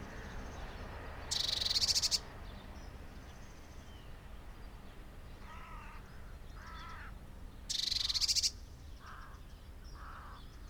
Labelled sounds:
Eurasian Blue Tit (Cyanistes caeruleus)
- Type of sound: call